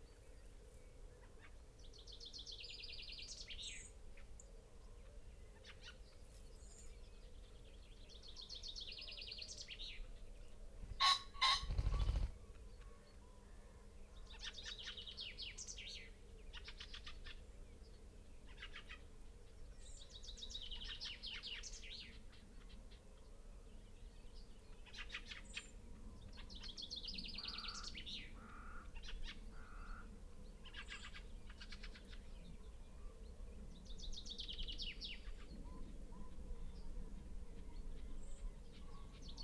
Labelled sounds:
Fieldfare (Turdus pilaris)